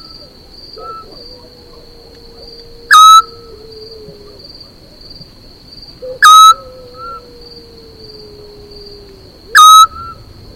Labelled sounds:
Eurasian Scops Owl (Otus scops)
- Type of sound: song